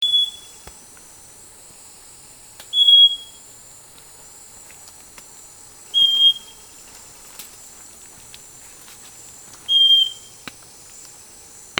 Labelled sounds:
Southern Nightingale-Wren (Microcerculus marginatus)
- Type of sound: song
- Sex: male
- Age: adult
- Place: Reserva Natural Selva, Leticia, Amazonas., Colombia
- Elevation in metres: 95
- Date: 2019-12-07 09:30